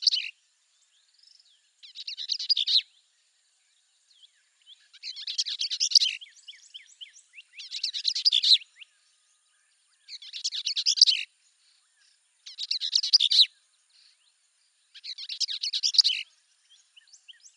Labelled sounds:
Bell's Vireo (Vireo bellii)
- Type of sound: song